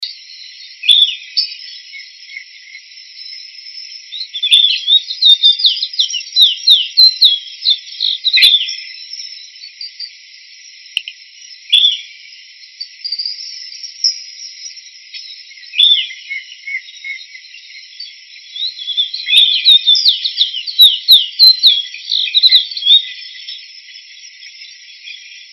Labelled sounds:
Chestnut-bellied Seed Finch (Sporophila angolensis)
- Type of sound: song
- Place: Vereda Sonora, Piamonte - Cauca, Colombia
- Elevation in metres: 440
- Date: 2020-07-18 11:30